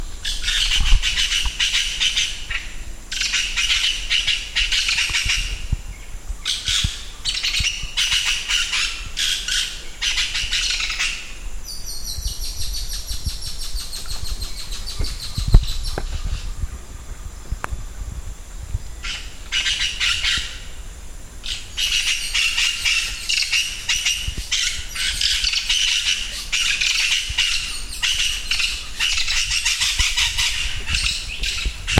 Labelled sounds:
Short-tailed Parrot (Graydidascalus brachyurus)
- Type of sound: song
- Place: Manacapuru, Manacapuru, Amazonas, Brazil
- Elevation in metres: 30
- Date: 2014-03-04 08:30